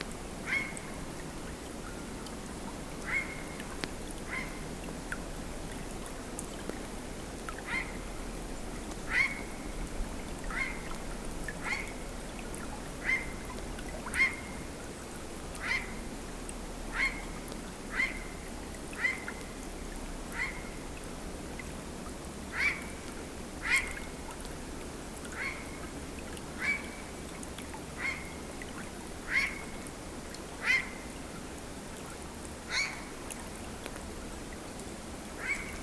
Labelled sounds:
Eurasian Jay (Garrulus glandarius)
- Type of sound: song